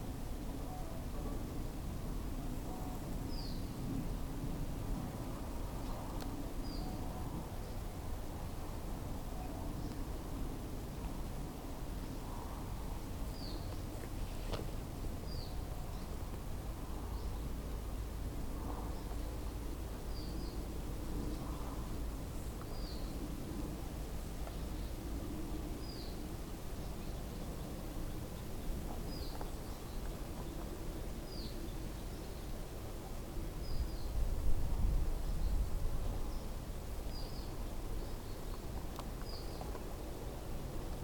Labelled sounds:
White-crowned Cliff Chat (Thamnolaea coronata)
- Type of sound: call